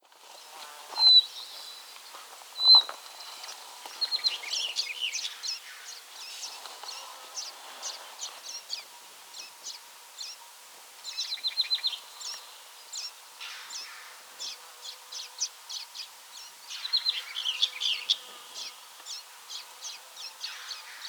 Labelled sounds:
Black Wheatear (Oenanthe leucura)
- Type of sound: alarm call
- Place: Sierra de Cádiz (near Grazalema), Cádiz, Andalucía, Spain
- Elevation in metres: 750
- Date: 2018-05-26 13:00